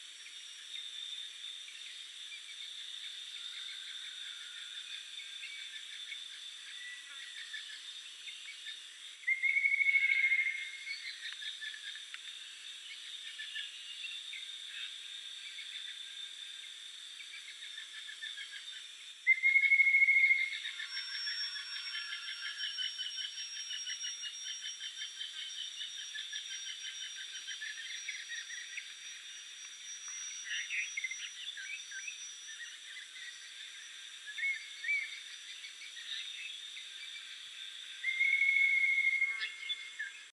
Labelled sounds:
Rufous-fronted Babbler (Cyanoderma rufifrons)